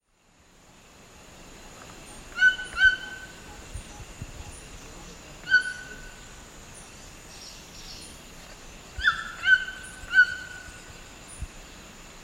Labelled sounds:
White-throated Toucan (Ramphastos tucanus)
- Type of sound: song
- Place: Rio Grande forest reserve, Bolívar, Venezuela
- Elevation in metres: 160
- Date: 2010-07-12 00:00